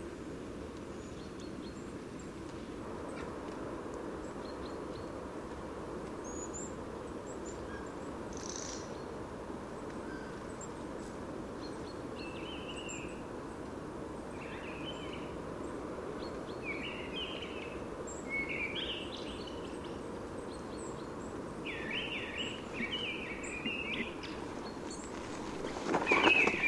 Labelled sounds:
Mistle Thrush (Turdus viscivorus)